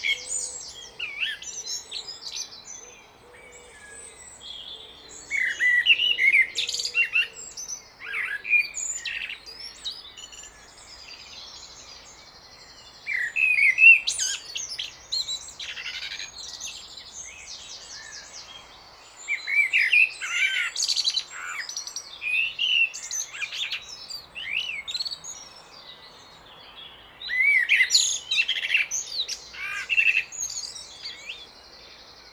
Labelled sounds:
Common Blackbird (Turdus merula)